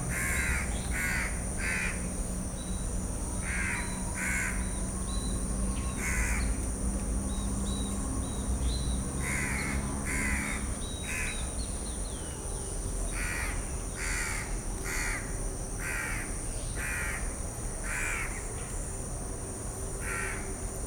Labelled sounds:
House Crow (Corvus splendens)